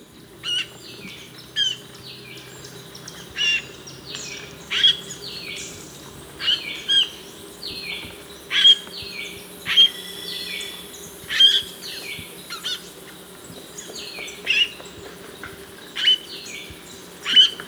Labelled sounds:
Southern Mountain Cacique (Cacicus chrysonotus)
- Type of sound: call, subsong
- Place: ECOAN Lodge, Abra Patricia, Peru
- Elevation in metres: 2300
- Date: 2022-11-14 17:00